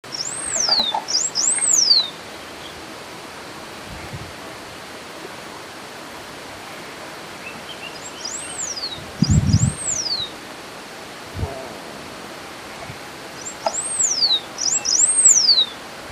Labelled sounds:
Blue Finch (Porphyrospiza caerulescens)
- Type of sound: song
- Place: Cocalzinho de Goiás, Cocalzinho de Goiás, Goiás, Brazil
- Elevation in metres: 1100
- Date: 2018-01-17 16:41